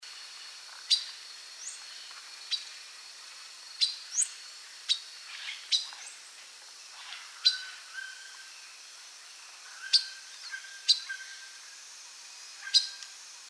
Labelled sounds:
Silver-beaked Tanager (Ramphocelus carbo)
- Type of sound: call
- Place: Igarapé São José, Parque Nacional da Amazônia, Itaituba, Pará, Brazil
- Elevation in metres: 50
- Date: 2012-08-03 10:02
- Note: DCB 659-24b